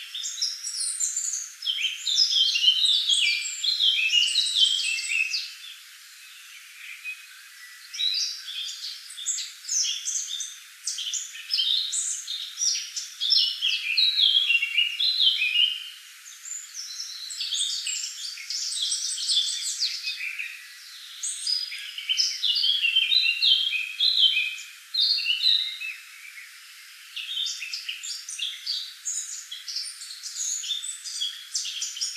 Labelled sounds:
Eurasian Blackcap (Sylvia atricapilla)
- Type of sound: song